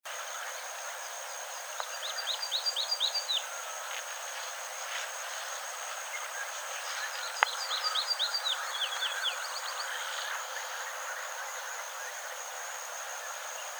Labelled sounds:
Morelet's Seedeater (Sporophila morelleti)
- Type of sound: song
- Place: Rancho Cielito, Tamaulipas, Mexico
- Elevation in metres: 140
- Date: 1989-08-11
- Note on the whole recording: Natural song from field edge, second bird in background